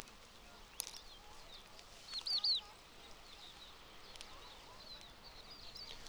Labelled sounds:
Crested Lark (Galerida cristata)
- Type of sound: song, Ocean, people
- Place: Paphos, Paphos, Cyprus
- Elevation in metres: 0
- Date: 2024-04-05 08:00